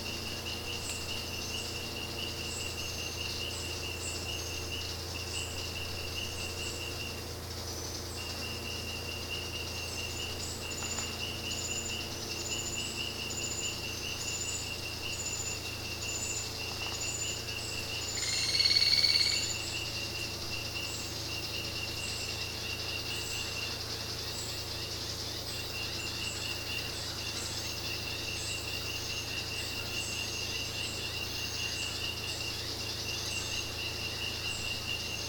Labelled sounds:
Gabon Woodpecker (Dendropicos gabonensis)
- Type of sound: call